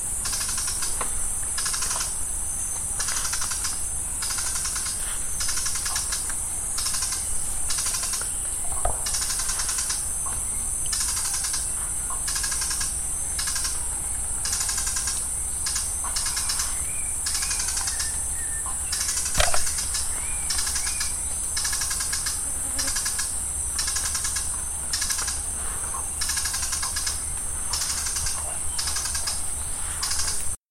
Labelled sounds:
Rufous-and-white Wren (Thryophilus rufalbus)
- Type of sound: call